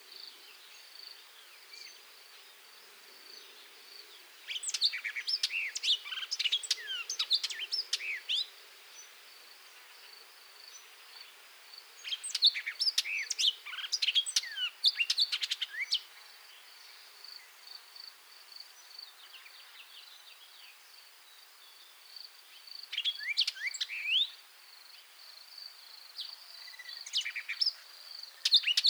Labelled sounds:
Hooded Oriole (Icterus cucullatus)